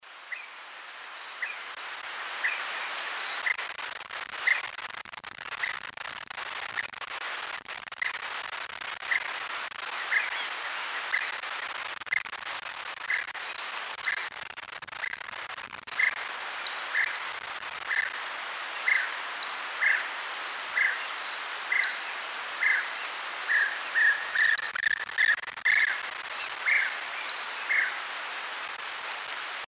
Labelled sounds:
Tawny-breasted Tinamou (Nothocercus julius)
- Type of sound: song
- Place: Finca La Carbonera (canon del rio Toche), Tolima, Colombia
- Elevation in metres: 2800
- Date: 1998-06-09 16:02